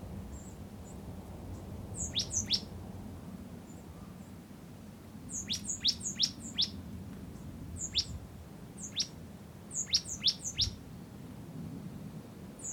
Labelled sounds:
Oak Titmouse (Baeolophus inornatus)
- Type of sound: song